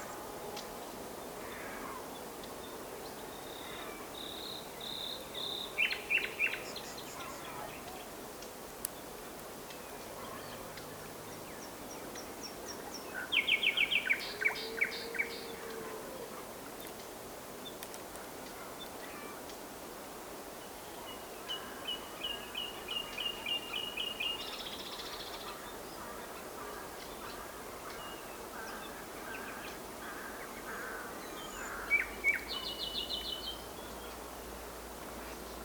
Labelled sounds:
Common Nightingale (Luscinia megarhynchos)
- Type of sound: song